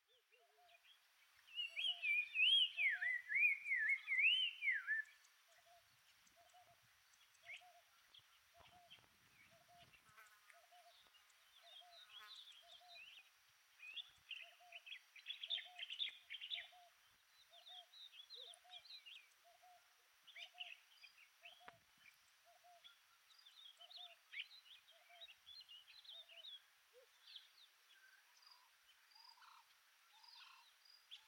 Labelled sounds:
Black-crowned Tchagra (Tchagra senegalus)
- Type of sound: song
- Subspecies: senegalus
- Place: Ngalou, Palmarin, Fatick, Senegal
- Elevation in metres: 2
- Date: 2015-11-28 08:00